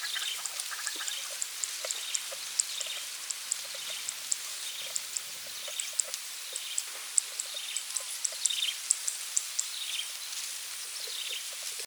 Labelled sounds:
Zitting Cisticola (Cisticola juncidis)
- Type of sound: song